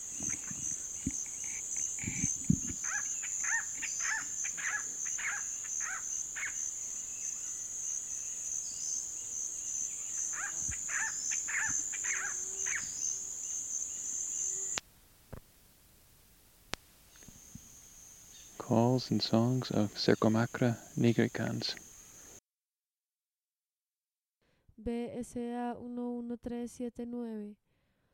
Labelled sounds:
Jet Antbird (Cercomacra nigricans)